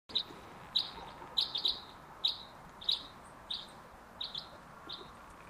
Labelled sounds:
Red Crossbill (Loxia curvirostra)
- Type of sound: flight call
- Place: Dahme-Spreewald (near Heidesee), Brandenburg, Germany
- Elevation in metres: 50
- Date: 2016-11-21 08:05